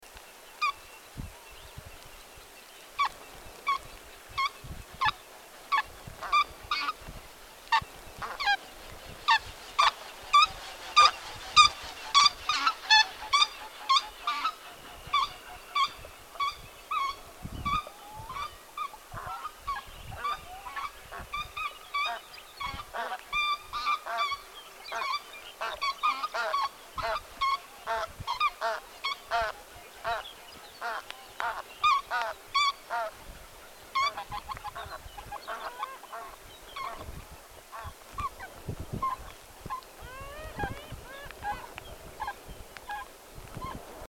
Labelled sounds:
Greater White-fronted Goose (Anser albifrons)
- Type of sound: flight call
- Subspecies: gambelli
- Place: Gaswell Road, Barrow, North Slope Borough, Alaska, United States
- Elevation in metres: 0
- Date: 2015-06-12 11:45